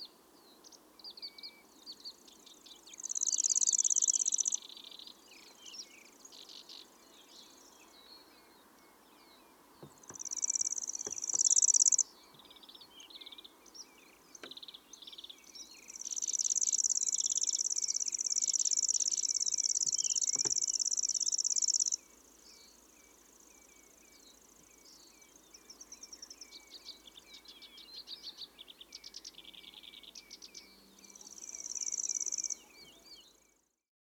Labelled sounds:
Lanceolated Warbler (Locustella lanceolata)
- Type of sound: song